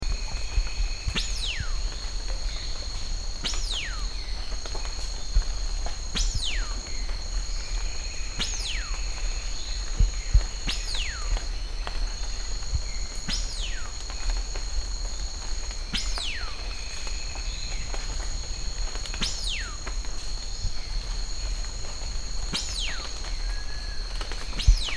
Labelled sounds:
Bare-faced Curassow (Crax fasciolata)
- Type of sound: call
- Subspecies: fasciolata
- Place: Cristalino Jungle Lodge, MT, Brazil
- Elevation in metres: 250
- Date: 2006-04-19 05:55
- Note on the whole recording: a male on the ground near river edge